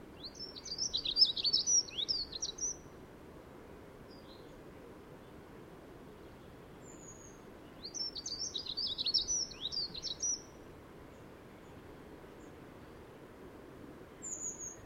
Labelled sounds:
Dunnock (Prunella modularis)
- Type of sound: song